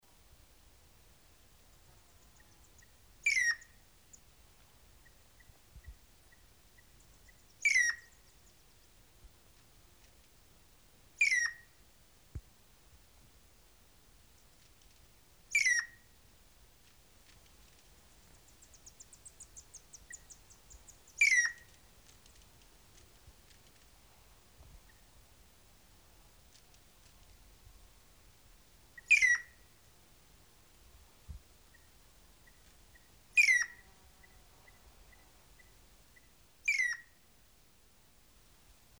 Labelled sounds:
Tawny Antpitta (Grallaria quitensis)
- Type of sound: alarm call
- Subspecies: quitensis
- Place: El Bosque, Reserva Zona Alta Rio Quindio, Quindio, Colombia
- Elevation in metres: 3400
- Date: 1998-11-21 08:10